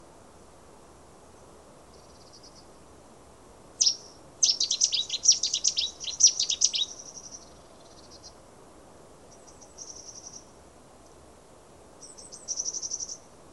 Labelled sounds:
Cetti's Warbler (Cettia cetti)
- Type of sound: song
- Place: Cahore Marsh, Ireland
- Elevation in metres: 0
- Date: 2022-04-22 19:00